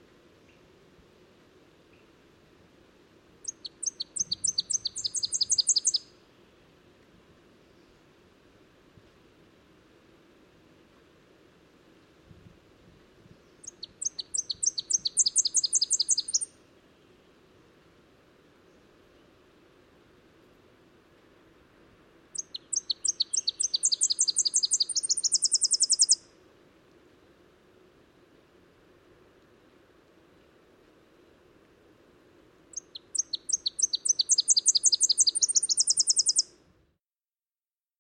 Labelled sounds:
Tennessee Warbler (Leiothlypis peregrina)
- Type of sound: song